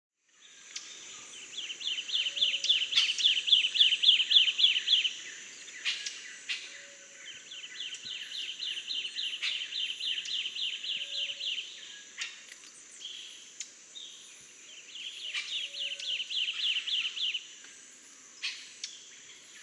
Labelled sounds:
Lemon-chested Greenlet (Hylophilus thoracicus)
- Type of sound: song
- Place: Mozeskreek area, W Suriname, Suriname
- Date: 2011-03-14